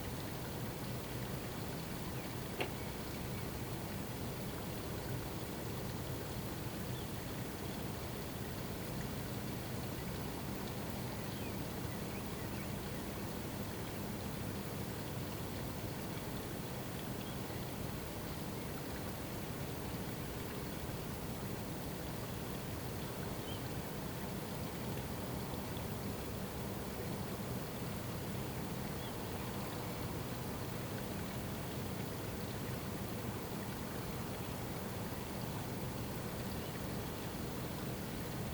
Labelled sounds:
Little Ringed Plover (Charadrius dubius)
- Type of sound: call